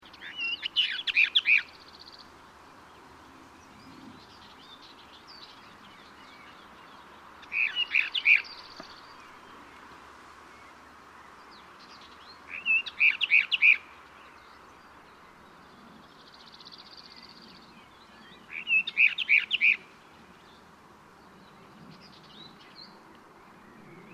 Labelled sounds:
Western Orphean Warbler (Curruca hortensis)
- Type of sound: song
- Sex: male
- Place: Plans de la Vinya nova, Collbató, Catalunya, Spain
- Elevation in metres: 440
- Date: 2015-06-15 12:41
- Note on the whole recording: same bird in XC252796